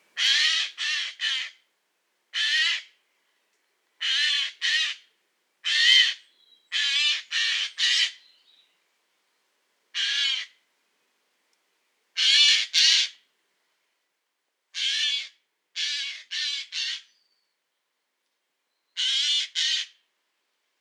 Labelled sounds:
Eurasian Jay (Garrulus glandarius)
- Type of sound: call
- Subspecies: corsicanus
- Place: Rogliano, Haute-Corse, Corse, France
- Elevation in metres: 0
- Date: 2019-04-16 07:00